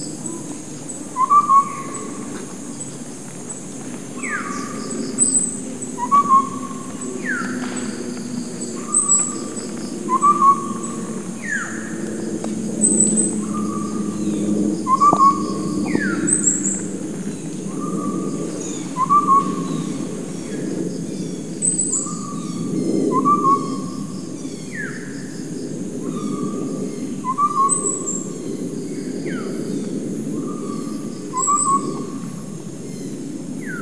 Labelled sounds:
Sunda Scimitar Babbler (Pomatorhinus bornensis)
- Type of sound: song
- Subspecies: occidentalis
- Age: adult
- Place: Gunung Arong Forest Reserve, Mersing (near Endau), Johor, Malaysia
- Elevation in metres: 10
- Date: 2019-10-13 17:00